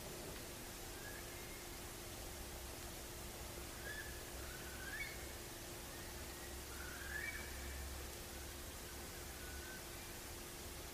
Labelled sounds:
Eurasian Curlew (Numenius arquata)
- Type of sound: nocturnal flight call
- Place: Locmariaquer, Morbihan, Bretagne, France
- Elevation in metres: 10
- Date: 2020-09-12 04:00